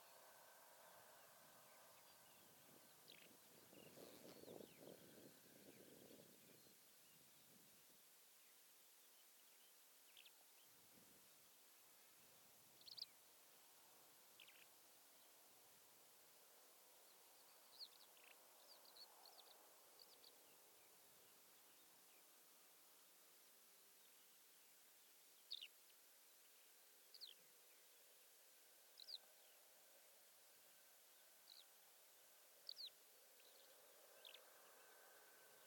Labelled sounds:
Western Yellow Wagtail (Motacilla flava)
- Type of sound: call
- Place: La Porte-du-Der, Haute-Marne, Grand Est, France
- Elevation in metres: 140
- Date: 2021-04-23 15:59
- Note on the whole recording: Filtre passe-haut. Champs de culture, individu posé dans le champs près du sentier. Temps ensoleillé et venteux